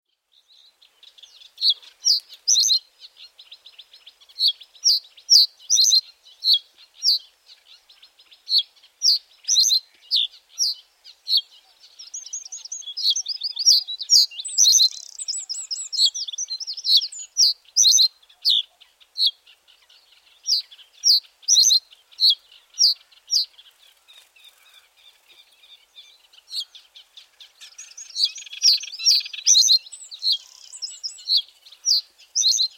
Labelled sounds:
Common Reed Bunting (Emberiza schoeniclus)
- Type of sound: song
- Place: Lakenheath, Suffolk, United Kingdom
- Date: 2010-05-15